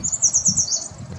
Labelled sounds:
American Yellow Warbler (Setophaga aestiva)
- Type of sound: song
- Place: Old Mission Dam, San Diego River, San Diego County, United States
- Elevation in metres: 90
- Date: 2019-04-06 11:30
- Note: warbler song